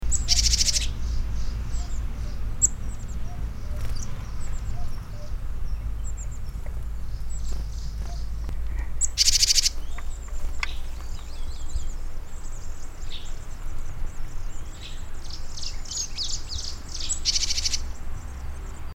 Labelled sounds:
Japanese Tit (Parus minor)
- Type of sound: call
- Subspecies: subtibetanus
- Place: Hills southwest of Lijiang (site 1) Yunnan, China
- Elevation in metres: 2300
- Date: 2012-06-14 09:55
- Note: Pair of birds in pine forest - these seem to be alarm calls?